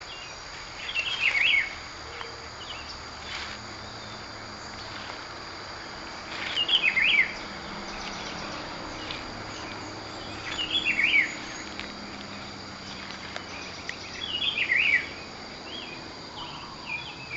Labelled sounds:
Rufous-browed Peppershrike (Cyclarhis gujanensis)
- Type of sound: call, song
- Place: La Soledad Tunnel, 20 km NW Barinitas, Barinas, Venezuela
- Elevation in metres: 1700
- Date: 2011-03-01